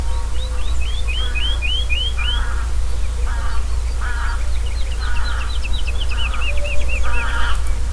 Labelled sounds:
Woodlark (Lullula arborea)
- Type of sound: song
- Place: Stasiopole, powiat wołomiński, Mazowieckie, Poland
- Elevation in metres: 90
- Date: 2022-03-20 09:30